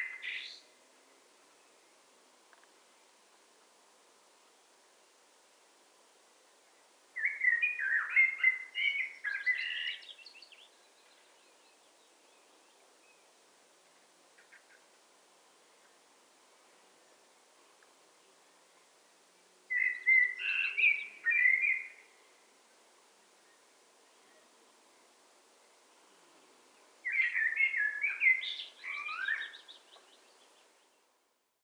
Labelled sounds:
Common Blackbird (Turdus merula)
- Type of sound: song